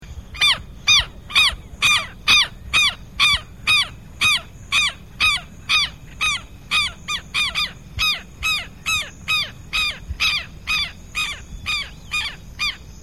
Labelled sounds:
Southern Lapwing (Vanellus chilensis)
- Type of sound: alarm call
- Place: Flor d'Oro, Noel Kempff Mercado NP, Santa Cruz, Bolivia
- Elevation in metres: 200
- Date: 1993-04-08 6:15
- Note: While flying overhead. On the airstrip